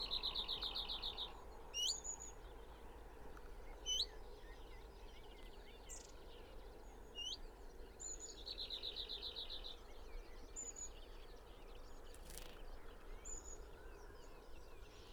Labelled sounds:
Willow Warbler (Phylloscopus trochilus)
- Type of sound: call
- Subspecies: trochilus
- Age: adult
- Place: Ryedale District, (near Weaverthorpe), North Yorkshire, England, United Kingdom
- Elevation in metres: 90
- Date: 2020-05-03 06:37